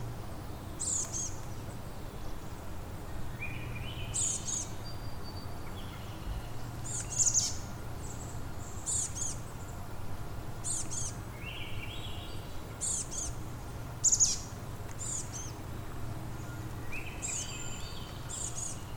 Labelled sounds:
Chestnut-backed Chickadee (Poecile rufescens)
- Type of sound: call